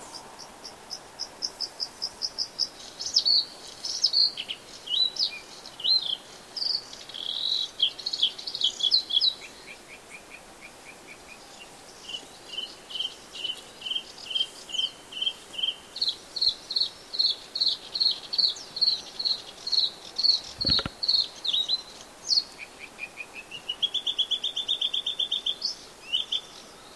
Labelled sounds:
Bluethroat (Luscinia svecica)
- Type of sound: song